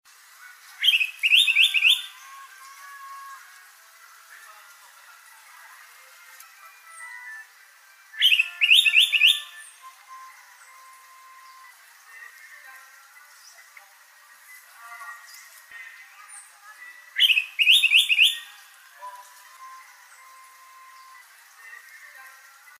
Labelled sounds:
Araripe Manakin (Antilophia bokermanni)
- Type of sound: song
- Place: Arajara Park, Ceará, Brazil
- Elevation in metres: 750
- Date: 2011-07-22